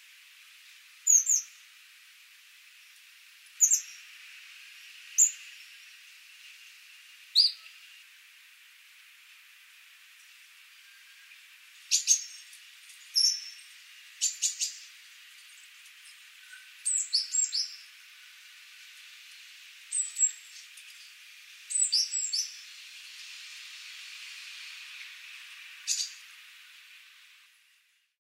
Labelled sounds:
Great Tit (Parus major)
- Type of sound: call